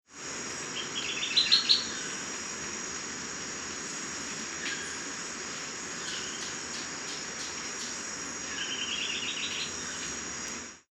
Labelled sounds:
Wedge-billed Woodcreeper (Glyphorynchus spirurus)
- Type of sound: song
- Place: Braulio Carrillo NP, Quebrada Gonzalez HQ, Las Palmas trail, Heredia, Costa Rica
- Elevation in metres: 500
- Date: 2010-03-15 10:55